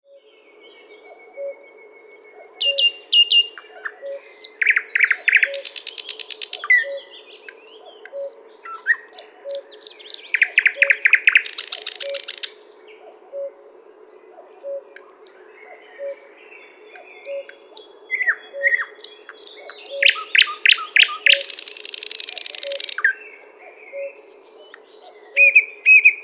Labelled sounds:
Thrush Nightingale (Luscinia luscinia)
- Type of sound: song
- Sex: male
- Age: adult
- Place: powiat grodziski, Mazowieckie, Poland
- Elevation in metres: 110
- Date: 2021-05-13 20:20
- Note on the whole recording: Road noise in the background